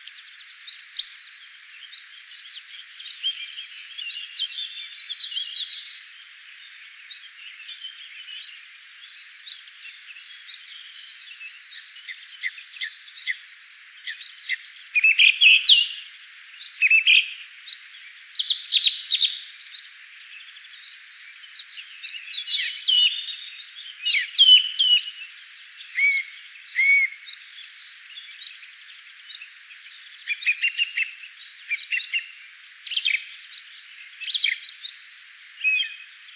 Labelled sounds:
Song Thrush (Turdus philomelos)
- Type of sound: song